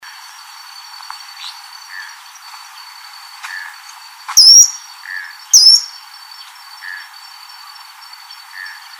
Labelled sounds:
Ochre-lored Flatbill (Tolmomyias flaviventris)
- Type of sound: call
- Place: APA de Grumari - RJ, Brazil
- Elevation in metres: 5
- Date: 2007-08-26 12:30